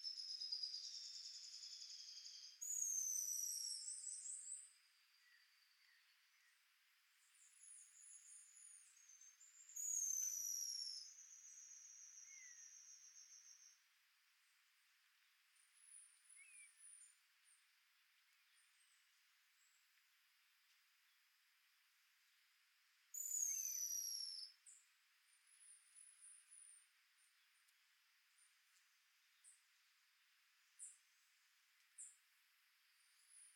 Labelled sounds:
White-whiskered Puffbird (Malacoptila panamensis)
- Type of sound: song